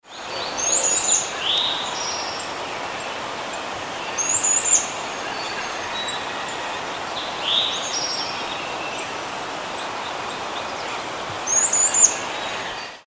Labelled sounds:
Tufted Titmouse (Baeolophus bicolor)
- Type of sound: call, call type
- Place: Twin Lakes Creek, Cumming, Georgia, United States
- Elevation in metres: 330
- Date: 2011-04-22 16:15